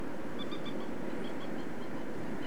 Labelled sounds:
Common Moorhen (Gallinula chloropus)
- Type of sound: nocturnal flight call
- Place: Beaumont-lès-Valence, Drôme, Auvergne-Rhône-Alpes, France
- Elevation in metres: 150
- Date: 2020-03-30 05:26